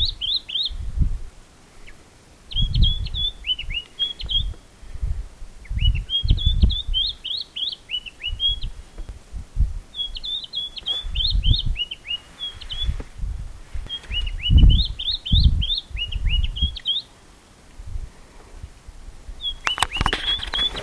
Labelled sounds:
White-browed Scrub Robin (Cercotrichas leucophrys)
- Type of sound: song